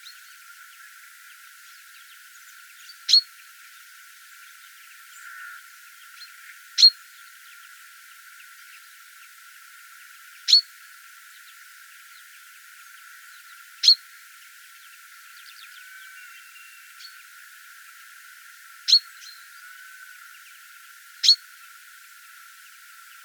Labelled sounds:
Common Chaffinch (Fringilla coelebs)